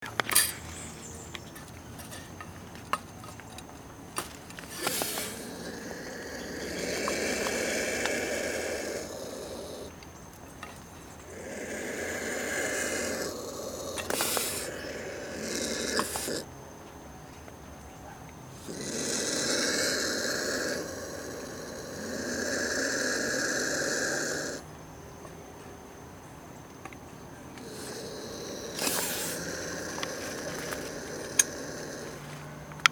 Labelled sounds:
Black Vulture (Coragyps atratus)
- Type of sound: alarm call
- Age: nestling
- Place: Bomboli (near Santo Domingo), Santo Domingo, Santo Domingo de los Tsáchilas, Ecuador
- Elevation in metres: 600
- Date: 2021-04-04 07:30
- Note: La grabación no fue modificada. Matorrales y vegetación arbustiva cubrían la entrada a un hueco en el suelo, el nido pertenecía a 2 individuos juveniles. Los polluelos hacían un ligero aleteo al percatarse de la presencia de la grabadora. Los individuos tenían plumajes juveniles tipo plumón de color plomizo claro a blanco